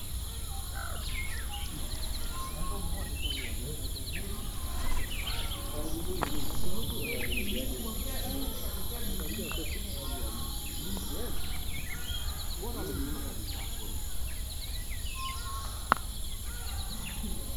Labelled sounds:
Hadada Ibis (Bostrychia hagedash)
- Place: Arusha National Park Gate (near Tuvaila), Meru, Arusha Region, Tanzania
- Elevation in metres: 1400
- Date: 2023-04-23 09:00